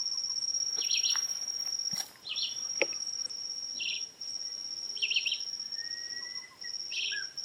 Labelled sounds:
Chivi Vireo (Vireo chivi)
- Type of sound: song
- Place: Sinop, Cascalheiras - Mato Grosso, Brazil
- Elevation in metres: 340
- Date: 2022-09-22 7:43